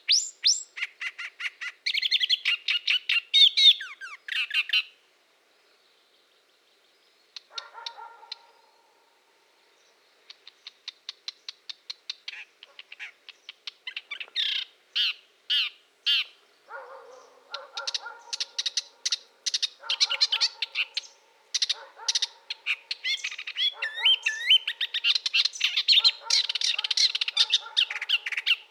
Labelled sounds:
Thick-billed Warbler (Arundinax aedon)
- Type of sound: song